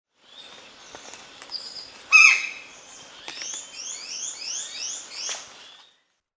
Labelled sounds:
Greater Yellownape (Chrysophlegma flavinucha)
- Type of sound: call
- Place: Baihualing, Gaoligong Shan, Yunnan, China
- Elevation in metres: 2185
- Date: 2008-05-24 10:10
- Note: Identified by voice